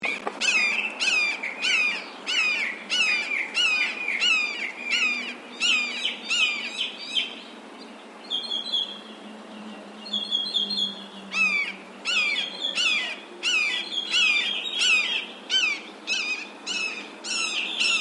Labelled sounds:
Red-shouldered Hawk (Buteo lineatus)
- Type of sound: call
- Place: Huntington Library and Botanical Gardens, Los Angeles Cty., California, United States
- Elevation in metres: 200
- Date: 2012-06-29 11:11
- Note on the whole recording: Several portions of long calls from a bird roving the garden grounds. Break in the cut was about a min. Noise below 100 Hz filtered to remove wind and street noise